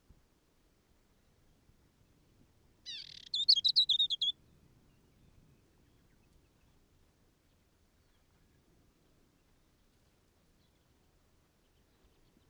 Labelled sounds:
Asian Desert Warbler (Curruca nana)